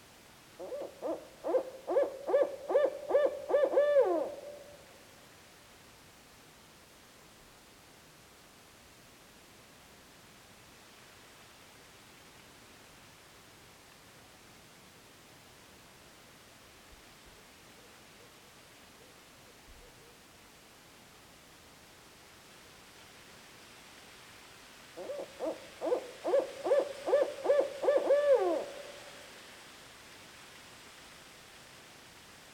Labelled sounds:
Barred Owl (Strix varia)
- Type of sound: song